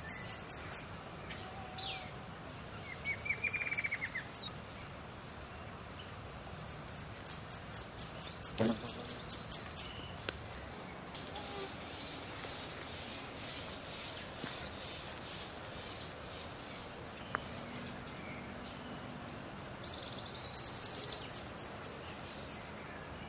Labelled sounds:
Ochre-breasted Foliage-gleaner (Anabacerthia lichtensteini)
- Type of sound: call